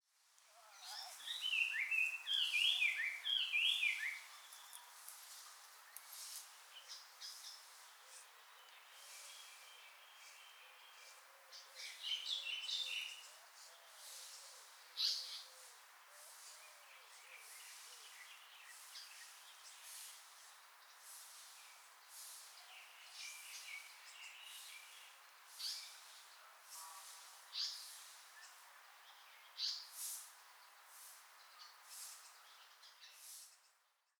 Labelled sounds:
Indian Paradise Flycatcher (Terpsiphone paradisi)
- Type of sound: song, subsong
- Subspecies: leucogaster
- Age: adult
- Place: Botanical garden (near Dushanbe), Districts of Republican Subordination, Tajikistan
- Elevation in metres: 900
- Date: 2022-06-13 10:00